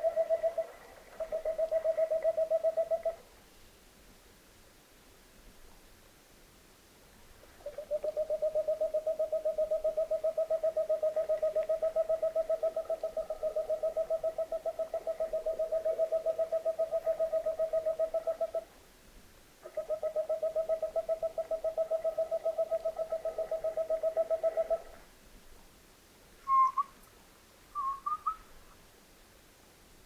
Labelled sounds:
Boreal Owl (Aegolius funereus)